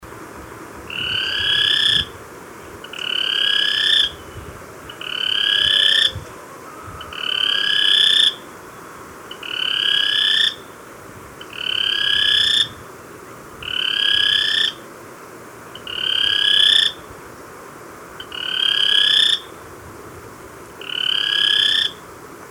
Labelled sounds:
Spillmann's Tapaculo (Scytalopus spillmanni)
- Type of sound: alternate song
- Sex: male
- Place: Azuay: Arenales, right bank of Río Paute, Ecuador
- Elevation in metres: 2300
- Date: 1993-02-14 07:30
- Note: Collected (ZMUC 80163)